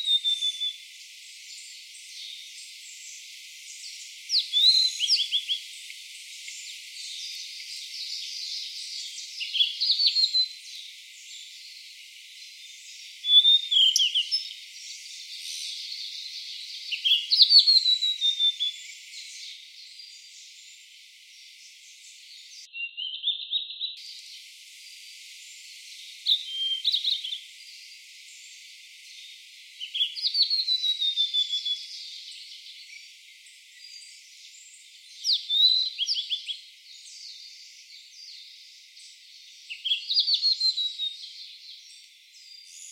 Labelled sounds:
Blue-and-white Flycatcher (Cyanoptila cyanomelana)
- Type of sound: Song
- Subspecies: cyanomelana
- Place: Chitose, Hokkaido, Japan
- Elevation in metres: 30
- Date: 2011-06-10 06:07
- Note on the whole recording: Includes strophe illustrated in Figure 4c of Leader and Carey (in press)